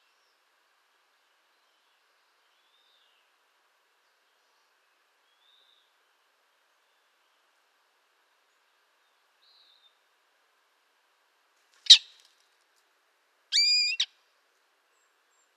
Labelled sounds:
Eared Quetzal (Euptilotis neoxenus)